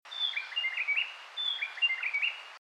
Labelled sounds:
Grey-breasted Wood Wren (Henicorhina leucophrys)
- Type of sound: song, of fast bout type
- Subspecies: hilaris
- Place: Mindo, Pichincha, Ecuador
- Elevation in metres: 1400
- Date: 2006-10-10